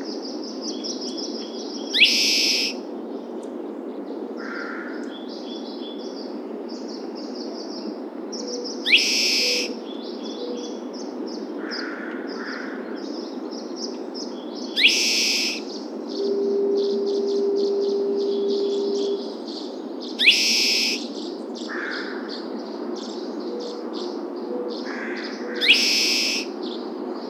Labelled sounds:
Spotted Towhee (Pipilo maculatus)
- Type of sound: song